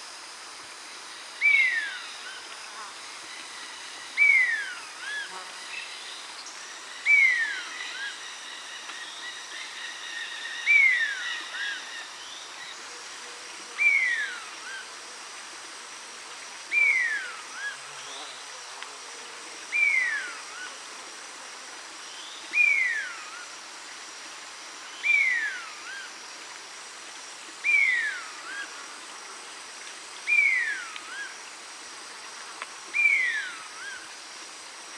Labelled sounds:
Dusky-tailed Flatbill (Ramphotrigon fuscicauda)
- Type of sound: call